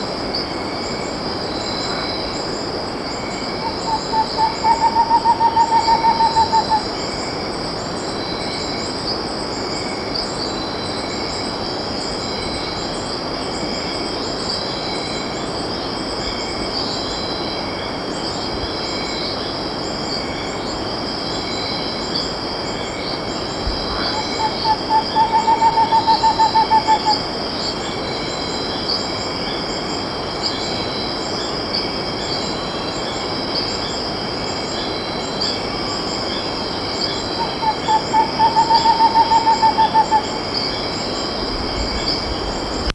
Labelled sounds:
Rufescent Screech Owl (Megascops ingens)
- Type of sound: song
- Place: San Pedro (i.e. Cock of the Rock Lodge), Manu Road (1500-1700), Peru
- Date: 2001-10-18
- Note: Response to playback. Bird approached on playback. series of songs given in response to pbk. Habitat: Montane forest (>1000 m asl), Roadside, Secondary growth. Ref: CR01B534